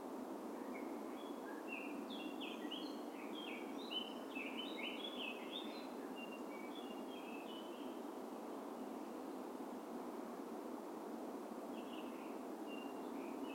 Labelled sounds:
Eurasian Blackcap (Sylvia atricapilla)
- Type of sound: song